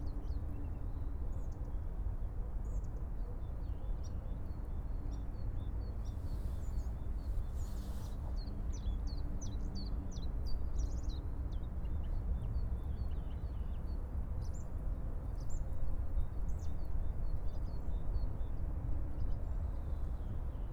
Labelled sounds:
Common Chiffchaff (Phylloscopus collybita)
- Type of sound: song